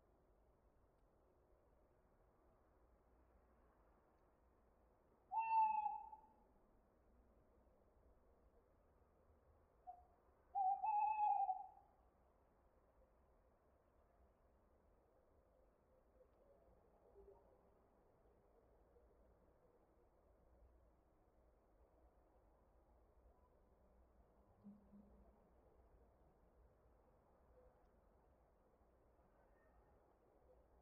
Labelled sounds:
Tawny Owl (Strix aluco)
- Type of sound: song